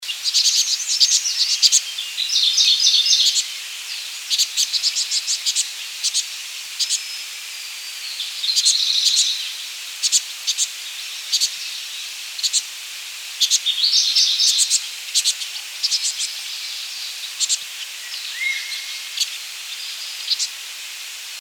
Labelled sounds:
Ashy-throated Parrotbill (Sinosuthora alphonsiana)
- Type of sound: call
- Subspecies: alphonsiana
- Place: Wawu Shan (entrance road), Sichuan, China
- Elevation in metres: 1400
- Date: 2006-05-05 09:00